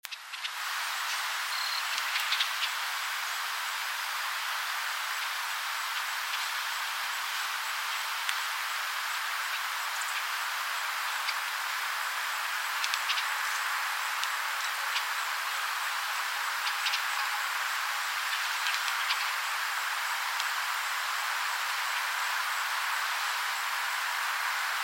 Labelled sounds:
Eastern Bluebird (Sialia sialis)
- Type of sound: call
- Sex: female, male
- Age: adult
- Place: John James Audubon Center (near Audubon), Montgomery County, Pennsylvania, United States
- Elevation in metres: 50
- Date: 2019-11-11 15:00